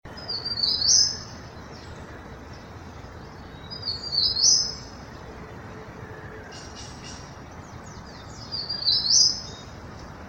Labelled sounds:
Isthmian Wren (Cantorchilus elutus)
- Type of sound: song
- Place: Costa del Este, near Panama City, Panama
- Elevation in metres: 0
- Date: 2020-04-28 08:00